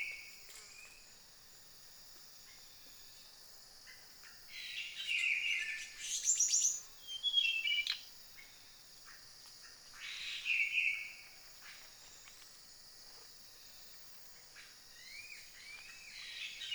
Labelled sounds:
Banggai Jungle Flycatcher (Cyornis pelingensis)
- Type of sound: song